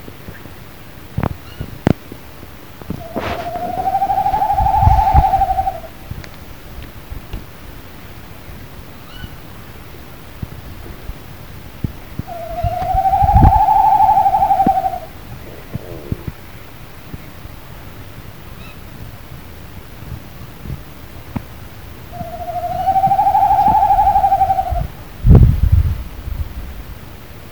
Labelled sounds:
Tawny Owl (Strix aluco)
- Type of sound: call